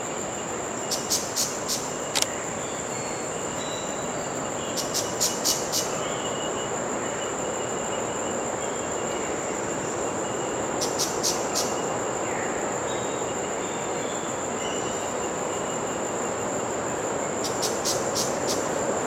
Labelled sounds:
Principe Thrush (Turdus xanthorhynchus)
- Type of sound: alarm call
- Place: Pagué, Príncipe, Sao Tome
- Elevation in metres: 70
- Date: 2016-07-04 13:30
- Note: Probably alarm calls. Bird was calling when perched up in a tree, after being flushed from the ground. Location is indicative, on a small hill near the river mouth of Rio Porco